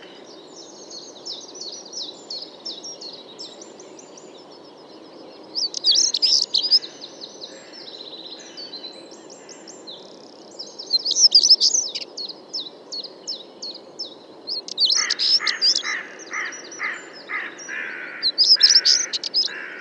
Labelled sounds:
European Stonechat (Saxicola rubicola)